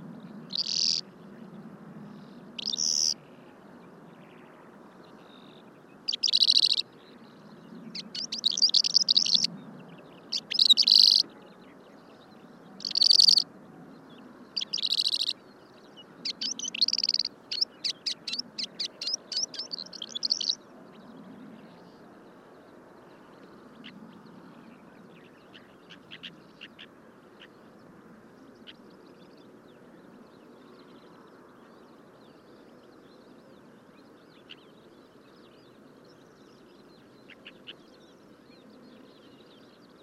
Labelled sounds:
Calandra Lark (Melanocorypha calandra)
- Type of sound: song